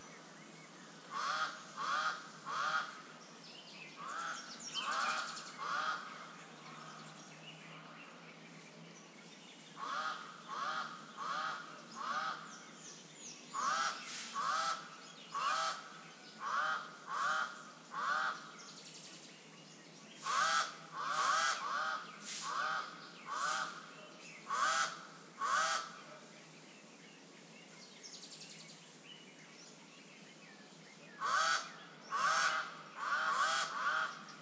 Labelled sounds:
Pied Crow (Corvus albus)
- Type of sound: call, flight call
- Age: adult
- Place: Near Kabete Springs, Lower Kabete, Nairobi County, Kenya
- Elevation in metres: 1800
- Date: 2022-12-25 09:02
- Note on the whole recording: About 6 birds chasing each other and calling in flight and from trees. Wooded garden on edge of remnant forest. Sound below 100 kHz removed to reduce background noise using Audacity